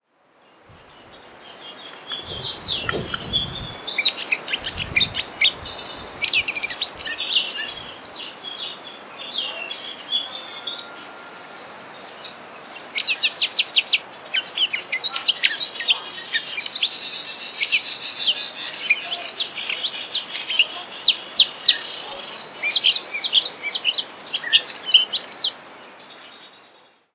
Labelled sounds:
Malachite Sunbird (Nectarinia famosa)
- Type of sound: call
- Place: Heidelberg (near Still Bay), South Cape DC, Western Cape, South Africa
- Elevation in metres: 10
- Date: 2019-03-22 17:30
- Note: Calling from low bushes in front of holiday flats